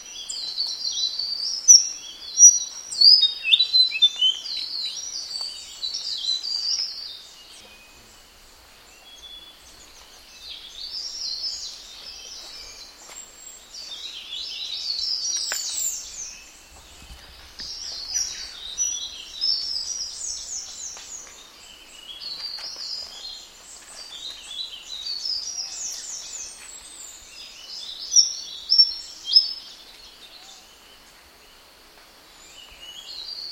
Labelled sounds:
Sulawesi Fantail (Rhipidura teysmanni)
- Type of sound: song
- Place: Gunung Ambang, Sulawesi, Indonesia
- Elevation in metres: 1300
- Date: 2013-09-24 09:00